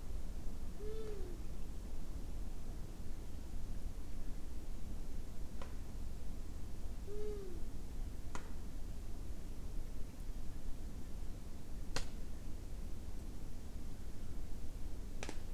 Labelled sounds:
Long-eared Owl (Asio otus)